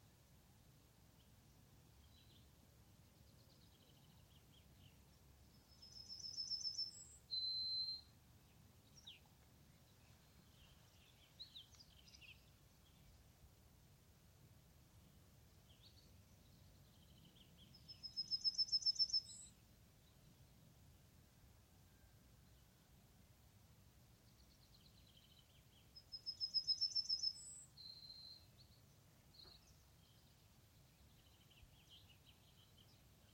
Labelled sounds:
Yellowhammer (Emberiza citrinella)
- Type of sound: song